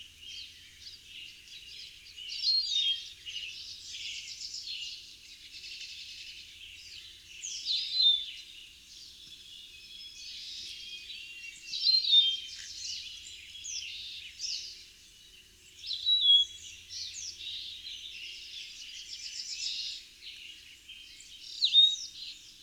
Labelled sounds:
Russet Nightingale-Thrush (Catharus occidentalis)
- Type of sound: song